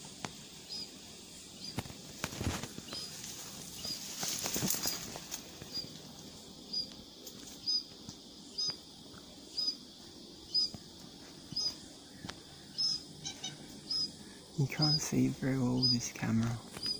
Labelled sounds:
Glossy Black Cockatoo (Calyptorhynchus lathami)
- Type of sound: begging call